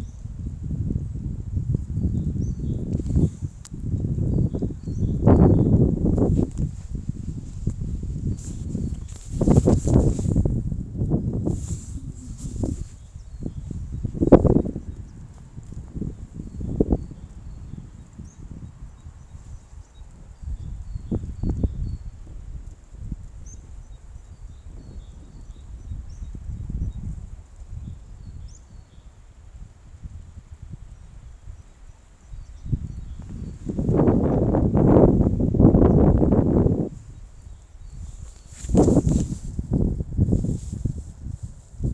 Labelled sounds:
Water Pipit (Anthus spinoletta)
- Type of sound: flight call